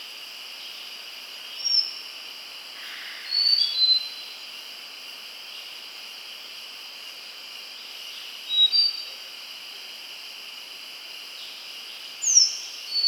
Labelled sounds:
Bornean Blue Flycatcher (Cyornis superbus)
- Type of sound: song